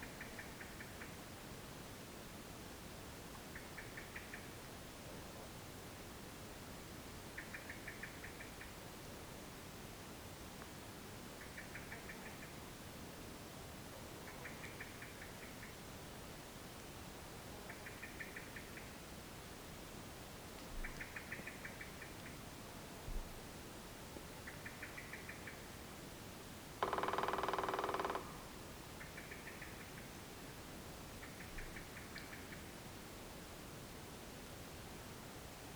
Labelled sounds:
Grey-headed Woodpecker (Picus canus)
- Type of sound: drumming